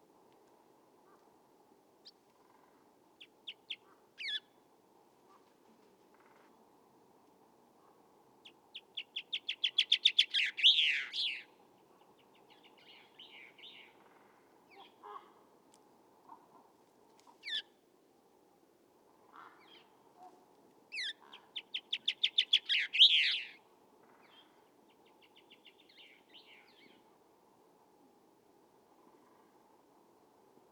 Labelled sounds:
Tenerife Blue Chaffinch (Fringilla teydea)